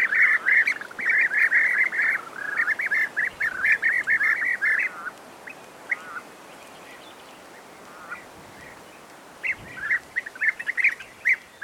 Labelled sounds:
European Bee-eater (Merops apiaster)